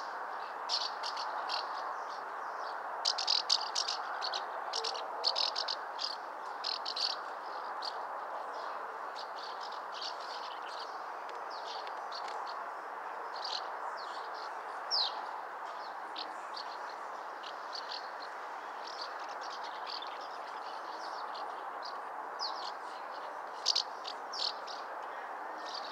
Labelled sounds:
Common House Martin (Delichon urbicum)
- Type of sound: flight call